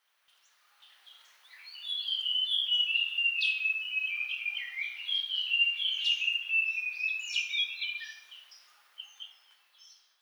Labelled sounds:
Puff-throated Babbler (Pellorneum ruficeps)
- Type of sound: song
- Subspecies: oreum
- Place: Phou Phanang (SW slope), Vientiane Prefecture, Laos
- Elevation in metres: 300
- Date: 2020-11-08 07:45